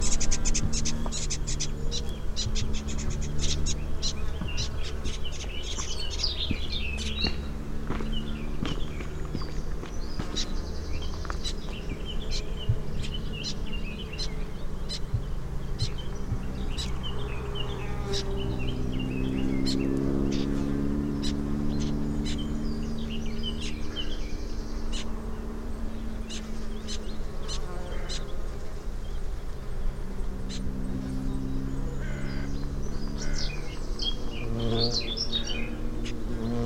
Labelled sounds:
Common Whitethroat (Curruca communis)
- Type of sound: begging call
- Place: Ireland (near Ballyvoge), Cork, County Cork, Ireland
- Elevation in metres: 50
- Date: 2021-07-17 08:00